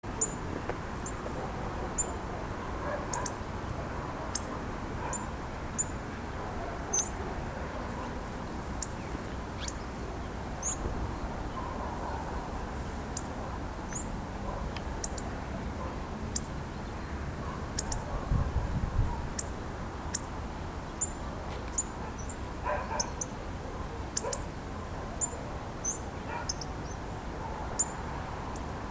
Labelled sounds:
Hawfinch (Coccothraustes coccothraustes)
- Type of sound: song
- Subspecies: coccothraustes
- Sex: male
- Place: Cheboksary, gorod Cheboksary, Chuvashia Republic, Russian Federation
- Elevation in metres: 150
- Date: 2015-03-03 16:30